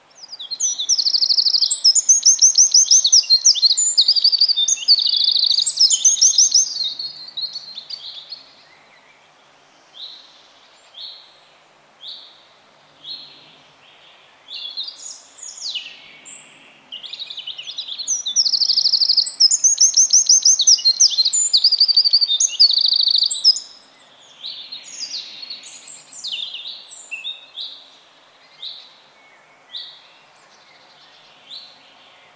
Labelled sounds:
Eurasian Wren (Troglodytes troglodytes)
- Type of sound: song